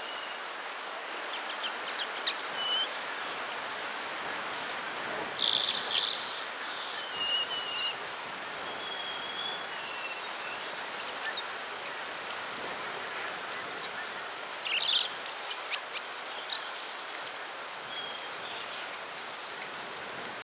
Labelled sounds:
Harris's Sparrow (Zonotrichia querula)